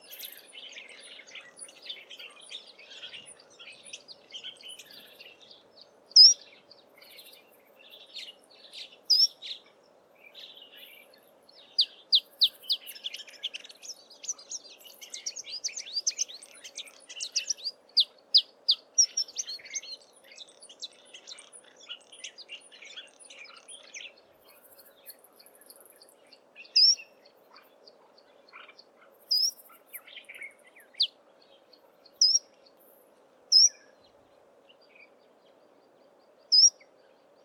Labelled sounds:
Malachite Sunbird (Nectarinia famosa)